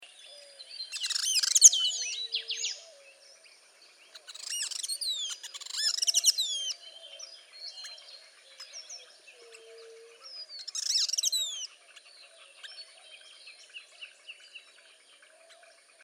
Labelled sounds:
Rose-throated Becard (Pachyramphus aglaiae)
- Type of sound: call
- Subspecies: albiventris
- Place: Tesia, Rio Mayo, Sonora, Mexico
- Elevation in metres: 50
- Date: 2019-07-20 07:31
- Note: two birds that flew over vocalizing in flight and then briefly perched